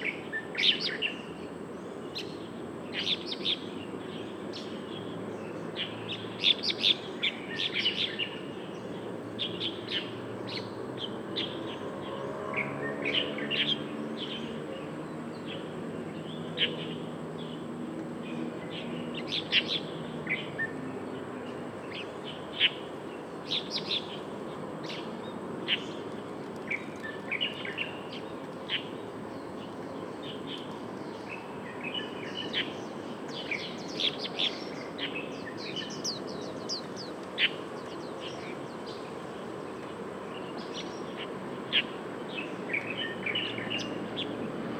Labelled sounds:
Black Bulbul (Hypsipetes leucocephalus)
- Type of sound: song